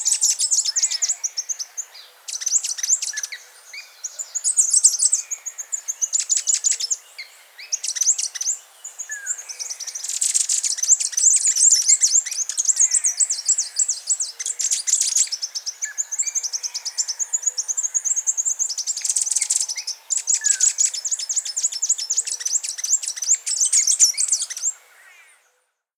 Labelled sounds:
White-eared Conebill (Conirostrum leucogenys)
- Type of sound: song